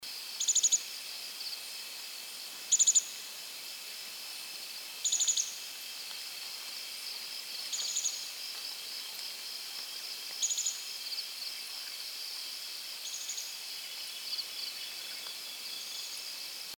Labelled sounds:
Bukidnon Woodcock (Scolopax bukidnonensis)
- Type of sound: nocturnal flight call, roding
- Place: New Bataan, Compostela Valley, Davao Region, Philippines
- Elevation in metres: 1100
- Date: 2020-02-10 06:05